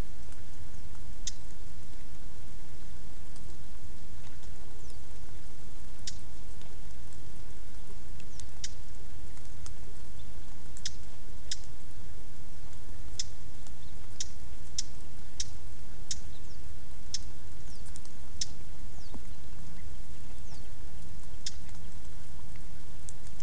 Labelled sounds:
Lesser Whitethroat (Curruca curruca)
- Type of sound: call